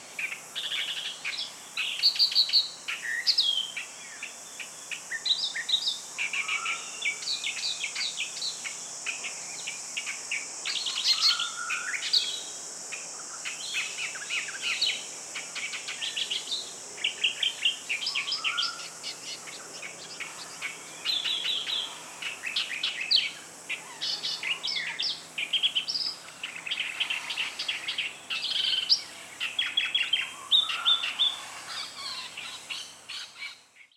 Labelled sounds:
Australian Reed Warbler (Acrocephalus australis)
- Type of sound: song